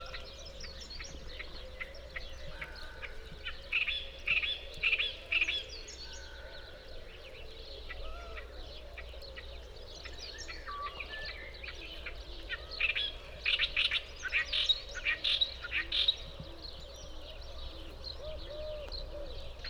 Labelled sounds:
Clamorous Reed Warbler (Acrocephalus stentoreus)
- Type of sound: song
- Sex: male
- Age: adult
- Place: Emek HaMayanot (near Kfar Ruppin), Yizrael, North District, Israel
- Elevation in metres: -250
- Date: 2019-04-03 19:30